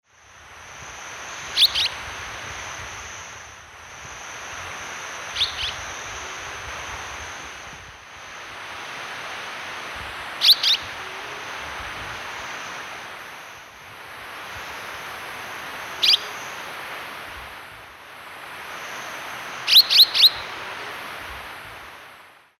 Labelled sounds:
Southern Rough-winged Swallow (Stelgidopteryx ruficollis)
- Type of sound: flight call
- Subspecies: uropygialis
- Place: Pichincha: Mindo-Tandayapa road, Ecuador
- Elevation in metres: 1500
- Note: Moore et al. 2013: Bird Sounds of Ecuador DVD 3 birds. Intervals shortened